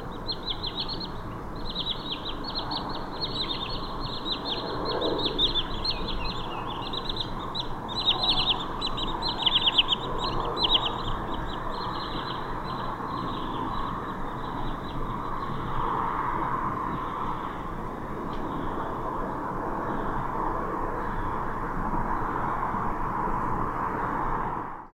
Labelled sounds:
Wood Sandpiper (Tringa glareola)
- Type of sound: nocturnal flight call